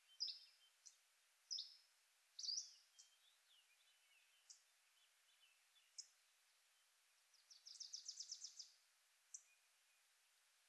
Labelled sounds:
American Dusky Flycatcher (Empidonax oberholseri)
- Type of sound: song